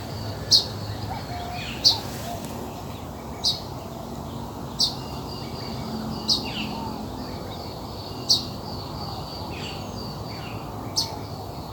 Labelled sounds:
Red-headed Myzomela (Myzomela erythrocephala)
- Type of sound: call
- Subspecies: erythrocephala
- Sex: female
- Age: adult, juvenile
- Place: Charles Darwin University, Darwin Municipality, Northern Territory, Australia
- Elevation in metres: 10
- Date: 2021-06-22 07:27